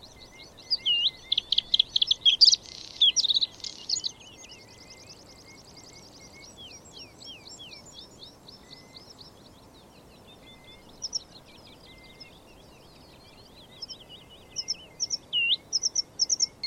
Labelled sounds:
Bluethroat (Luscinia svecica)
- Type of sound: song